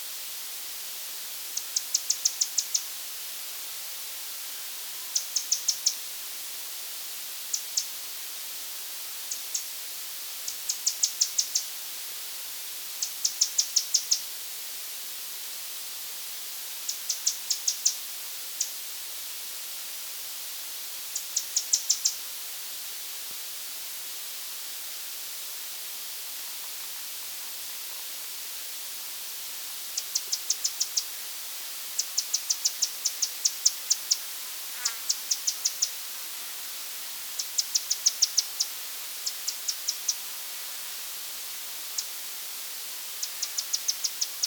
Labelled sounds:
Verdin (Auriparus flaviceps)
- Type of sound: call
- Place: Santa Gertrudis Lane, Santa Cruz County, Arizona, United States
- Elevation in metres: 1000
- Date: 2018-02-28 17:15